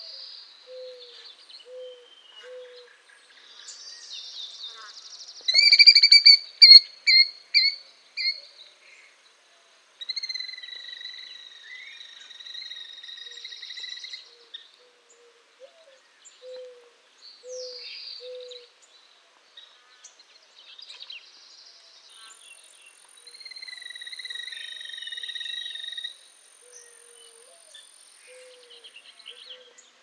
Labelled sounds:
Killdeer (Charadrius vociferus)
- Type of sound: flight call